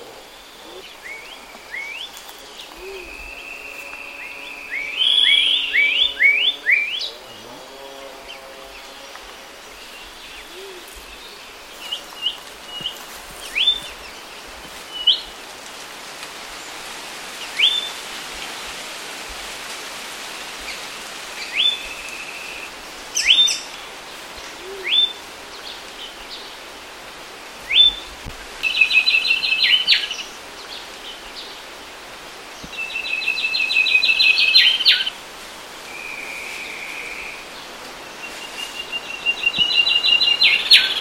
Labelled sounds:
Wallacean Whistler (Pachycephala arctitorquis)